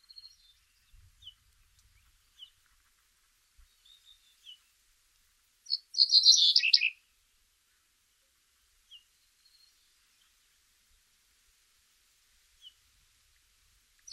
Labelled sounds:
Cinereous Bunting (Emberiza cineracea)
- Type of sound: song